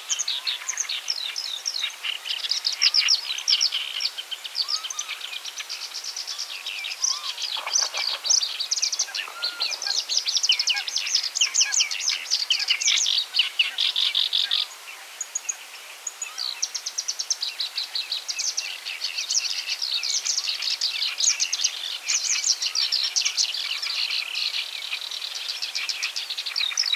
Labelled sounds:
Black-browed Reed Warbler (Acrocephalus bistrigiceps)
- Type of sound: song